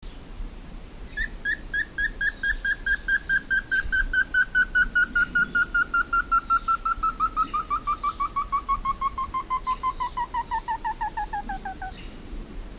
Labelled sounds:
Slaty Bristlefront (Merulaxis ater)
- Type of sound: song
- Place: RPPN Prima Luna, Nova Trento, Santa Catarina, Brazil
- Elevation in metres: 800
- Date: 2010-02-11 10:30